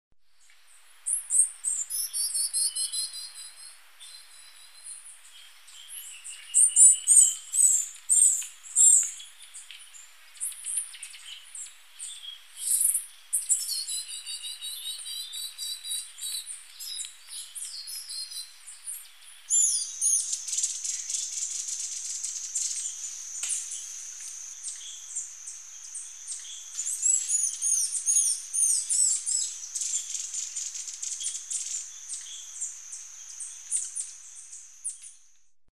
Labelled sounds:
Glistening-green Tanager (Chlorochrysa phoenicotis)
- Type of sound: call
- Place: Pichincha: Mindo area, Ecuador
- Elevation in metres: 1400
- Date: 1998-03-06
- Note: Moore et al. 2013: Bird Sounds of Ecuador DVD Several birds moving